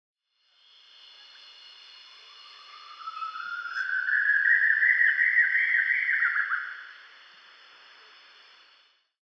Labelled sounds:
Black Cuckoo (Cuculus clamosus)
- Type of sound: call
- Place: North of Chiengi, Luapula province, Zambia
- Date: 2016-09-19 09:30